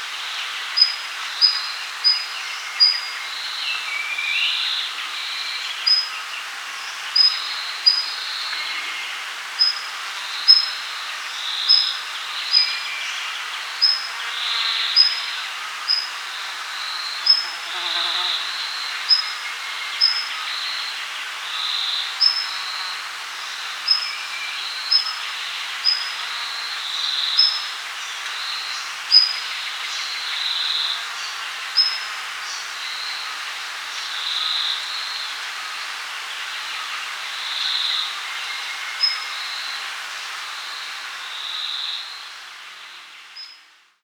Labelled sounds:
Little Pied Flycatcher (Ficedula westermanni)
- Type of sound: song